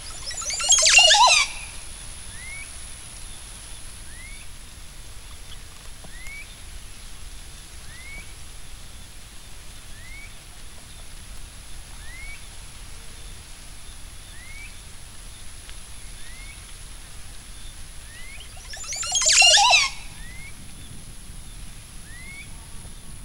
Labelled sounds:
Montezuma Oropendola (Psarocolius montezuma)
- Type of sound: song